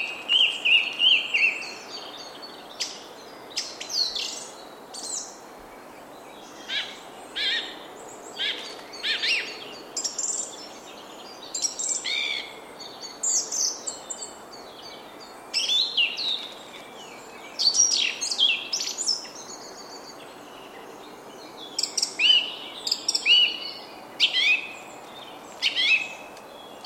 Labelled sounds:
Song Thrush (Turdus philomelos)
- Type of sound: song